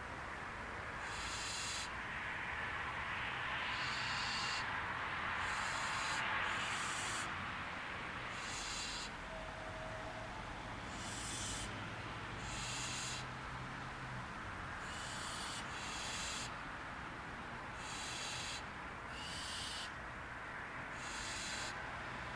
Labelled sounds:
Western Barn Owl (Tyto alba)